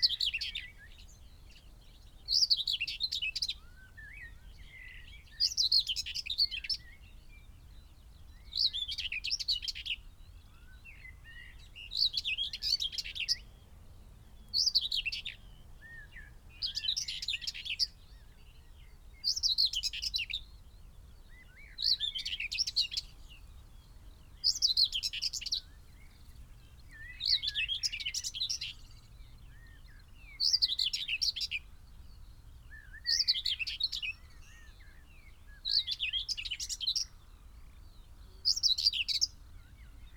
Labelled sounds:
Common Whitethroat (Curruca communis)
- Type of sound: song